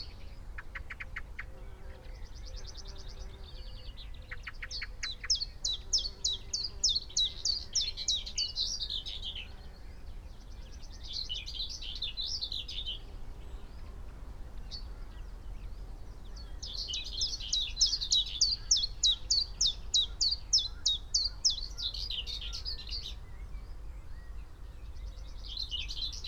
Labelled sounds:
Common Chiffchaff (Phylloscopus collybita)
- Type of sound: call, song
- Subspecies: collybita
- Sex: male
- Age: adult
- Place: Ryedale District (near Helperthorpe), North Yorkshire, England, United Kingdom
- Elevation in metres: 80
- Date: 2022-05-26 06:15
- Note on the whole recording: Chiffchaff song ... call ... xlr SASS on tripod to Zoom H5 ... unattended time edited extended recording ... background noise ... both birds present near nest site ... mainly the male ... the female more distant and fainter ... the male often visiting a song post some 200m away ... ish